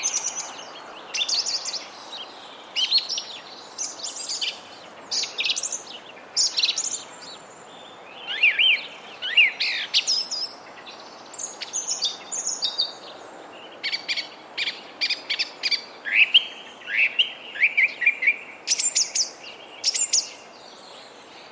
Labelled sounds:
Song Thrush (Turdus philomelos)
- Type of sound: song